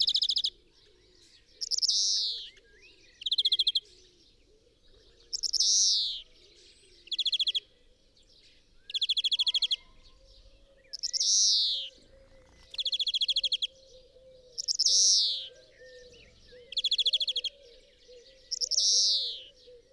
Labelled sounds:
European Greenfinch (Chloris chloris)
- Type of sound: call